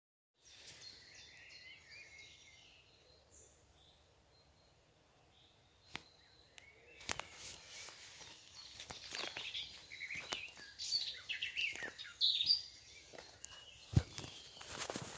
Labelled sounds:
Garden Warbler (Sylvia borin)
- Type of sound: song
- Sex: male
- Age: adult
- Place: Płaza Dolna II. (near Płaza), Powiat chrzanowski, Małopolskie, Poland
- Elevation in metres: 360
- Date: 2021-05-23 12:34
- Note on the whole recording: habitat: edge of mixed forest